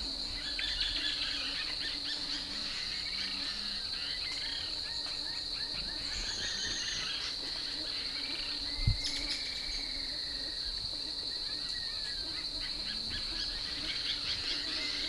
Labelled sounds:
Bronzy Jacamar (Galbula leucogastra)